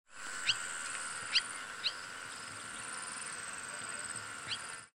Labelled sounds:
Barn Swallow (Hirundo rustica)
- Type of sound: call
- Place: Mahango Game reserve, Namibia
- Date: 2016-11-19 10:00